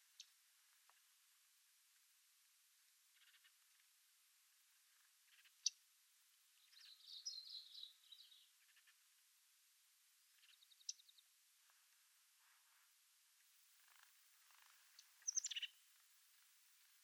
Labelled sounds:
Black-throated Grey Warbler (Setophaga nigrescens)